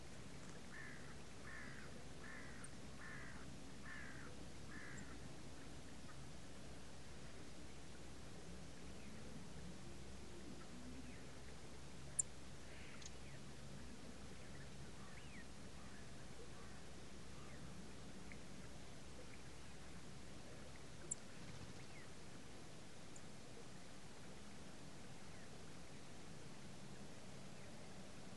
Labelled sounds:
Song Thrush (Turdus philomelos)
- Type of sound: flight call, squeaky
- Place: Barleycove, County Cork, Ireland
- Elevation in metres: 0
- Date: 2022-12-08 08:00